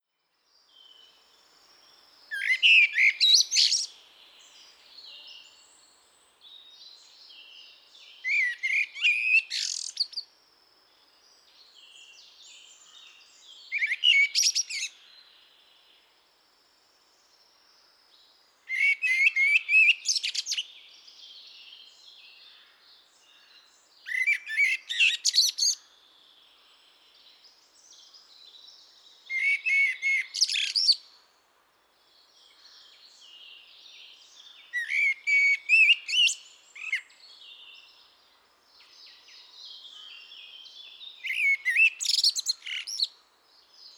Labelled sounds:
Common Blackbird (Turdus merula)
- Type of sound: song
- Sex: male
- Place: Tartu, Tartu City, Tartu maakond, Estonia
- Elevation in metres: 60
- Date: 2021-06-05 10:00